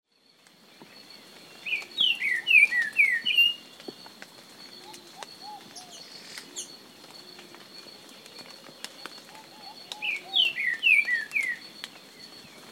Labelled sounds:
Streaked Saltator (Saltator striatipectus)
- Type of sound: song
- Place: Zumba, Zamora Chinchipe, Ecuador
- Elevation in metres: 1500
- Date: 2016-10-08 07:00